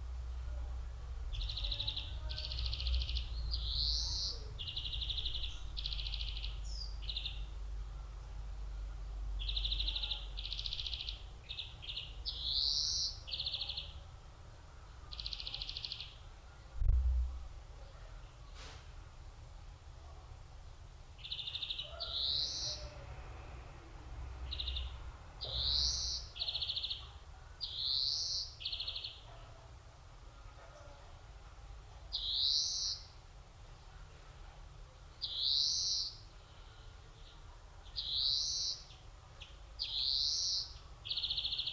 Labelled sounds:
European Greenfinch (Chloris chloris)
- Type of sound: song